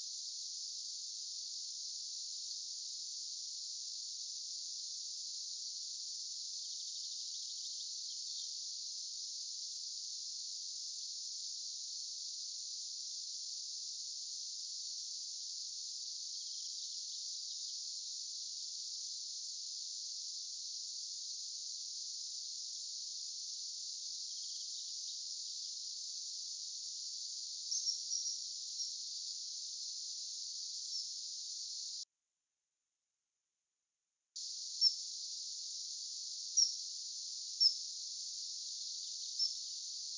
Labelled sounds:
Common Kingfisher (Alcedo atthis)
- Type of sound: call